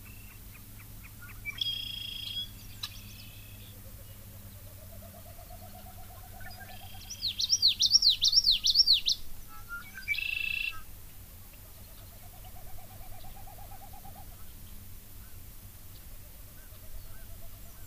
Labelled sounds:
Common Yellowthroat (Geothlypis trichas)
- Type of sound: song